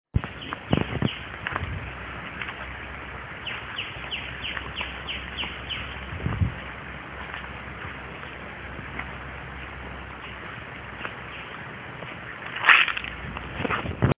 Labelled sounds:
Common Tailorbird (Orthotomus sutorius)
- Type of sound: call
- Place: Bajulmati river, Baluran National park, East Java, Indonesia
- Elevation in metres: 45
- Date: 2013-06-27 13:51
- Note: Bajulmati river is pristine but surrounded by Tectona trees production forest. The weather was good. The sound is quite loud, recordable from 10 m